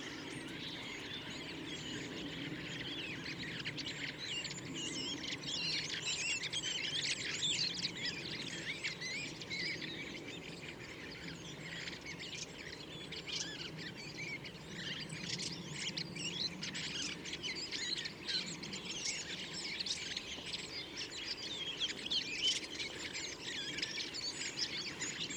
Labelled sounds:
Redwing (Turdus iliacus)